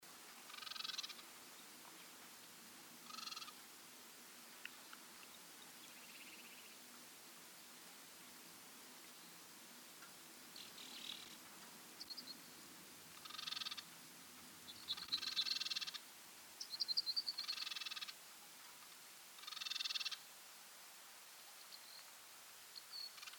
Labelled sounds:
Rock Wren (Salpinctes obsoletus)
- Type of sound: call
- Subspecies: obsoletus
- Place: Hunter Mountain, Death Valley National Park, Inyo County, United States
- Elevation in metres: 1600
- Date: 1998-09-06 14:00